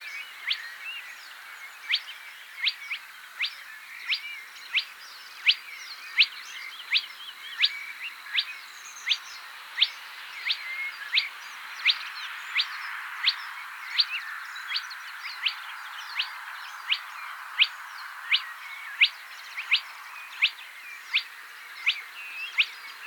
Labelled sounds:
Spotted Crake (Porzana porzana)
- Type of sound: song
- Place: Switzerland Neeracherried ZH, Switzerland
- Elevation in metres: 400
- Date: 2013-04-28 08:30